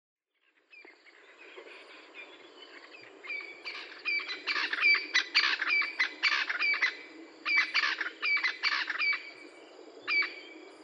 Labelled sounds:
Crested Francolin (Ortygornis sephaena)
- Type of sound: song
- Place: Tamboti Bush Lodge, Dinokeng Game Reserve, Pretoria, South Africa
- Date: 2013-02-01 17:00